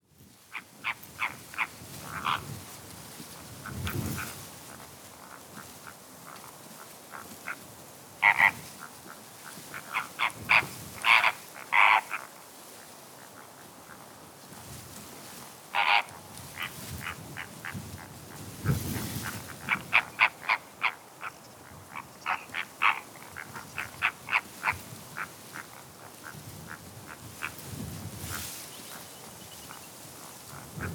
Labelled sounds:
Greater Flamingo (Phoenicopterus roseus)
- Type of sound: call
- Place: Salinas da Ribeira do Almargem, Tavira, Faro, Portugal
- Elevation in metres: 0
- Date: 2021-08-05 08:32